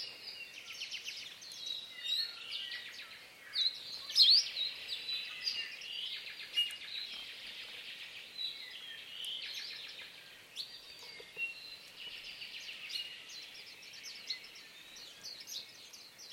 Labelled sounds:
Hawaii Akepa (Loxops coccineus)
- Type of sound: call